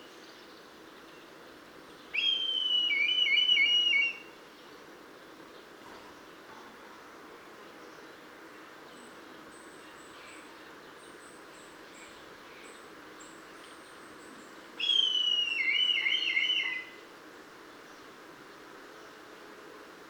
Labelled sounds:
Red Kite (Milvus milvus)
- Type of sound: begging call